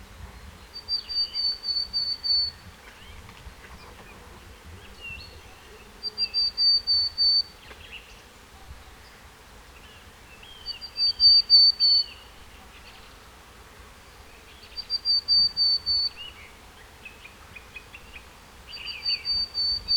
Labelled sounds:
Willow Tit (Poecile montanus)
- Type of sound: aggression